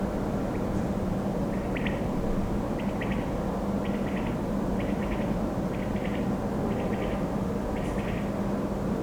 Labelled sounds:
Common Quail (Coturnix coturnix)
- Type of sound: nocturnal flight call
- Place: Paris, Arrondissement de Paris, Île-de-France, France
- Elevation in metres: 90
- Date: 2020-05-25 02:31
- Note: NOCMIG with olympus lsp1 + stereo clip em172